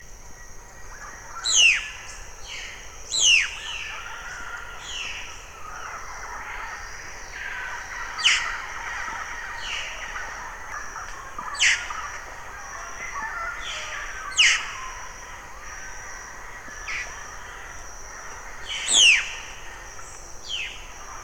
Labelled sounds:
Violaceous Jay (Cyanocorax violaceus)
- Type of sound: call
- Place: Lower Rio Caura area, Bolivar 50 -, Venezuela
- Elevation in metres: 100
- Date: 1997-03-26 07:45